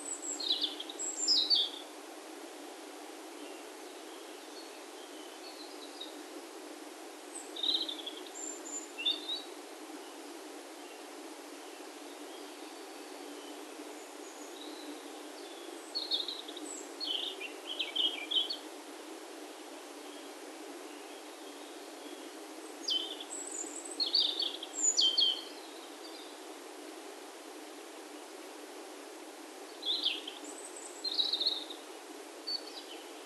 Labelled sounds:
European Robin (Erithacus rubecula)
- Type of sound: song